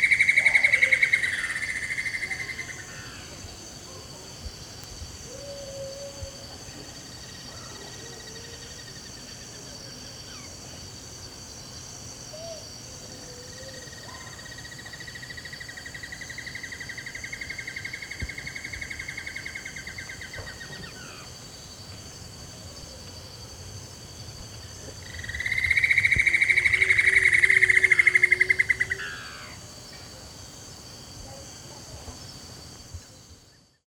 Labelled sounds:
Cinnamon-throated Woodcreeper (Dendrexetastes rufigula)
- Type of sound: song